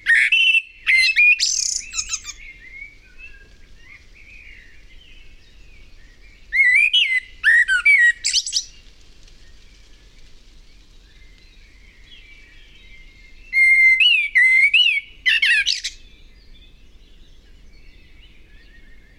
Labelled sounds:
Common Blackbird (Turdus merula)
- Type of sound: song